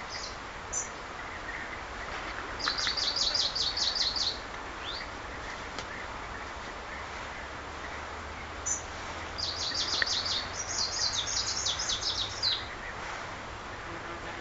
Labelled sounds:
Greenish Warbler (Phylloscopus trochiloides)
- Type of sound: song